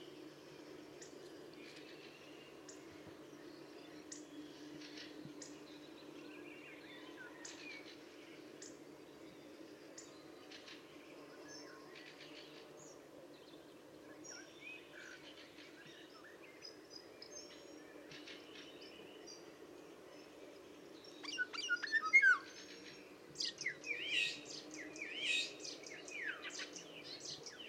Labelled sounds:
Common Starling (Sturnus vulgaris)
- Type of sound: song